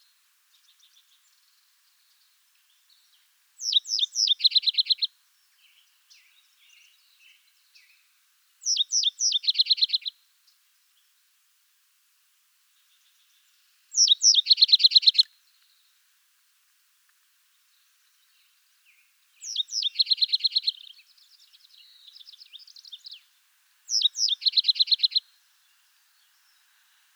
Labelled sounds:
Yellow-eyed Junco (Junco phaeonotus)
- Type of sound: song